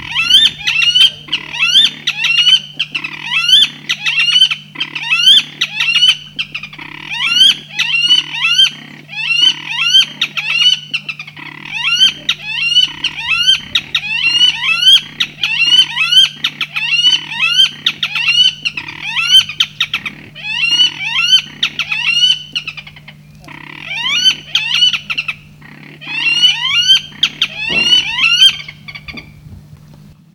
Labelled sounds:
Blackish Rail (Pardirallus nigricans)
- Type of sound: song